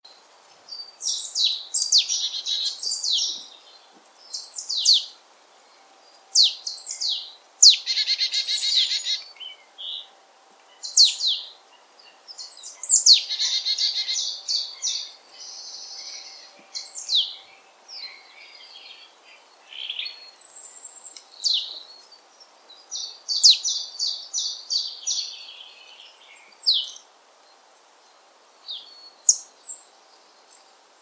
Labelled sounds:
Marsh Tit (Poecile palustris)
- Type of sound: call
- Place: Rhineland-Palatinate (near Ulmen), Rheinland-Pfalz, Germany
- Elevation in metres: 440
- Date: 2017-04-07 14:15